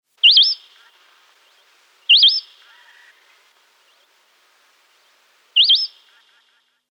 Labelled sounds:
Chilean Tinamou (Nothoprocta perdicaria)
- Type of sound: song
- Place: La Reina, Region Metropolitana, Chile